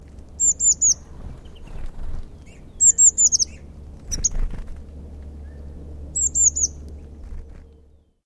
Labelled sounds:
Eurasian Blue Tit (Cyanistes caeruleus)
- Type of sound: call
- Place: Vehniä, Laukaa, Central Finland, Finland
- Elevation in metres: 200
- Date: 2010-03-24 07:00